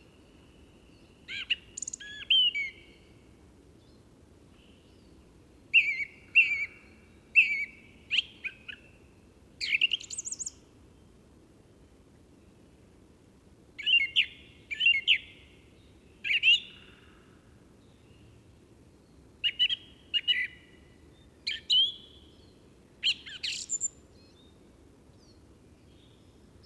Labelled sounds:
Song Thrush (Turdus philomelos)
- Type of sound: song